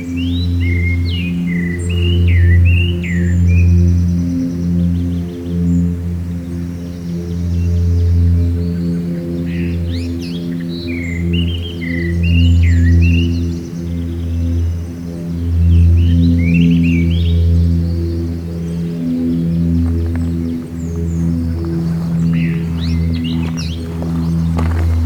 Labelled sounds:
White-throated Rock Thrush (Monticola gularis)
- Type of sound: song